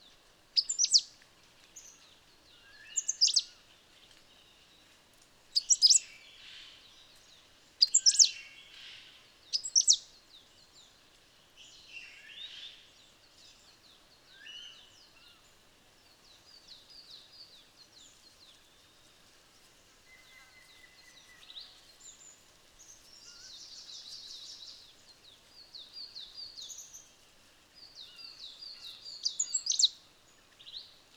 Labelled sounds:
Tytler's Leaf Warbler (Phylloscopus tytleri)
- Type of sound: song